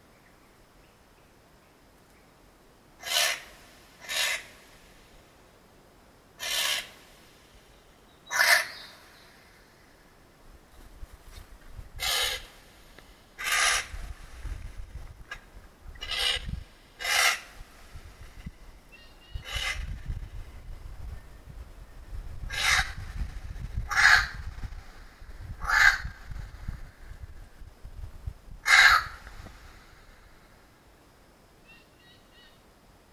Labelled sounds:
Crow Honeyeater (Gymnomyza aubryana)
- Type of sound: call